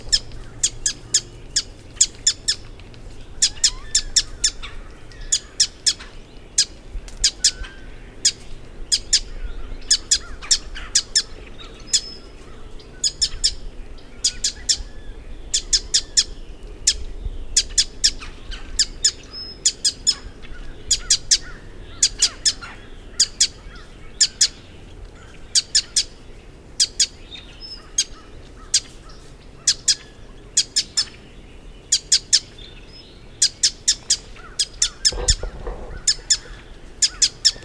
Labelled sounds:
Winter Wren (Troglodytes hiemalis)
- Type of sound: alarm call
- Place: Eufaula, Barbour County, Alabama, United States
- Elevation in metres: 60
- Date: 2015-11-23 09:00
- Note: In response to my whistled Eastern Screech Owl